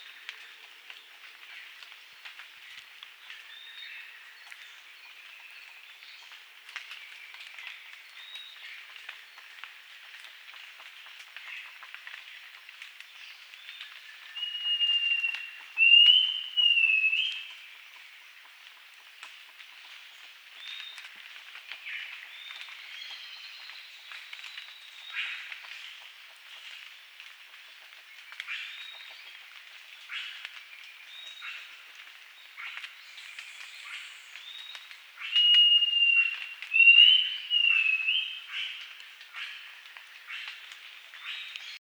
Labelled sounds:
Brown-winged Schiffornis (Schiffornis turdina)
- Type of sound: song